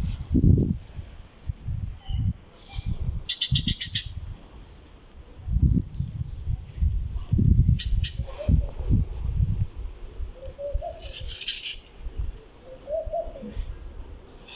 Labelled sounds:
Compact Weaver (Ploceus superciliosus)